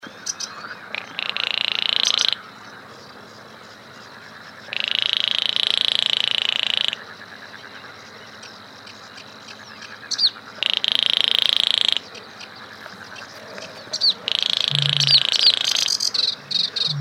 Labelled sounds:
Baillon's Crake (Zapornia pusilla)
- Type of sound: song
- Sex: male
- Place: Gmina Kamień Pomorski (near Rozwarowo), Powiat kamieński, Zachodniopomorskie, Poland
- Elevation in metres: 0
- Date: 2022-05-16 00:30